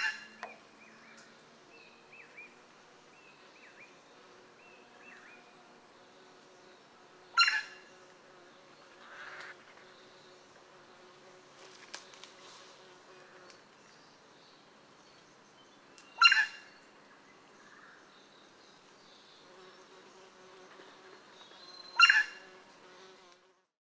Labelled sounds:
Bornean Treepie (Dendrocitta cinerascens)